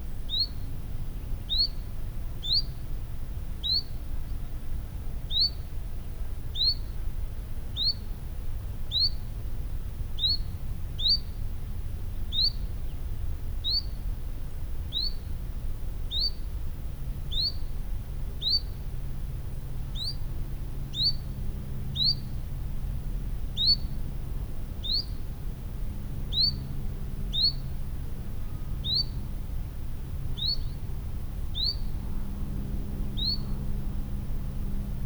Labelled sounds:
Common Chiffchaff (Phylloscopus collybita)
- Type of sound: alarm call